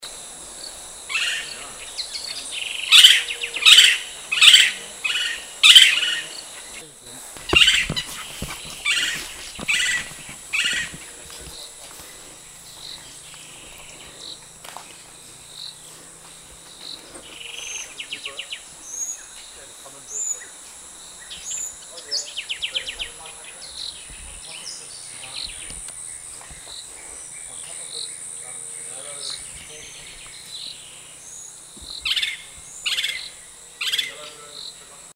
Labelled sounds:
Golden-naped Woodpecker (Melanerpes chrysauchen)
- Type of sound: call
- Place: Bosque del Rio Tigre Lodge, Osa Peninsula, Costa Rica
- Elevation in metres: 100
- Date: 2012-07-02
- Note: Two birds moving along a trunk in open habitat of rolling farmland surrounded by forest